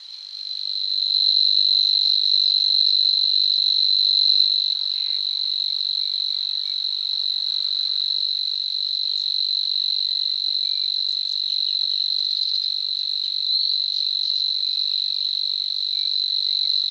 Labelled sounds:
Savi's Warbler (Locustella luscinioides)
- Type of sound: song
- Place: Kampen, Kampen, Overijssel, Netherlands
- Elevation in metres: 0
- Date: 2019-07-10 05:42